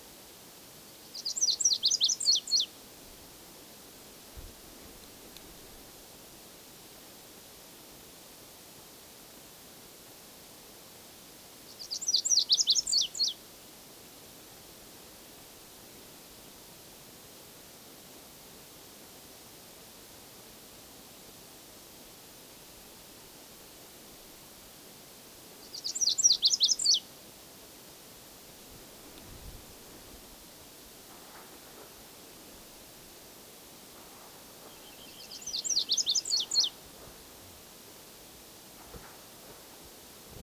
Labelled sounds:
Lazuli Bunting (Passerina amoena)
- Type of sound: song